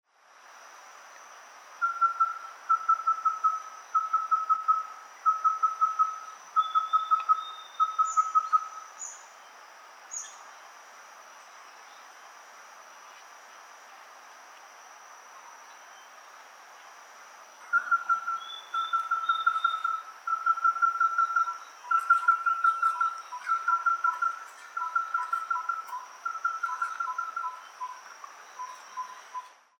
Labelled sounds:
Yellow-throated Tinkerbird (Pogoniulus subsulphureus)
- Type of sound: song
- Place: Buhoma, Bwindi Impenetrable Forest, Uganda
- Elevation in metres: 1500
- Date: 2015-03-01 15:47